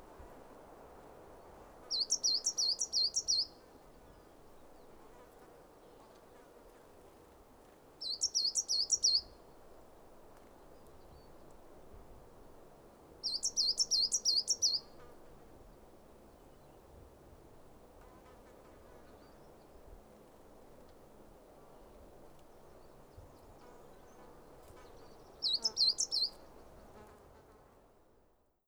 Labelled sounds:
Coal Tit (Periparus ater)
- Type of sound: song